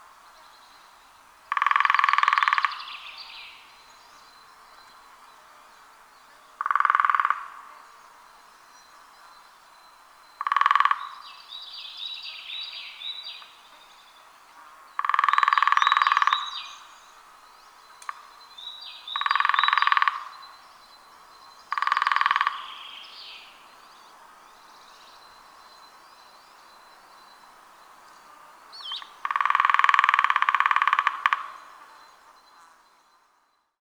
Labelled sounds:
Lesser Spotted Woodpecker (Dryobates minor)
- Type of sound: drumming